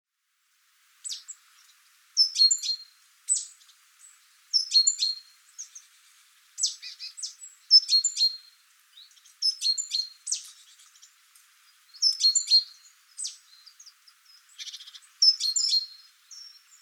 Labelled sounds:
Great Tit (Parus major)
- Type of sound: call
- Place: Land van Hein eo, Meijendel, Wassenaar, ZH, Netherlands
- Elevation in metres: 3
- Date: 2014-09-08 09:00